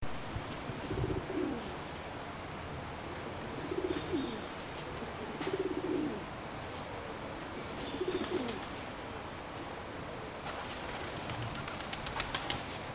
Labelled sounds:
Rock Dove (Columba livia)
- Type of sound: song
- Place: Universidad de Antioquia, Medellin, Antioquia, Colombia
- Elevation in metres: 1500
- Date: 2014-11-11 06:25
- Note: 3 individuals on the ground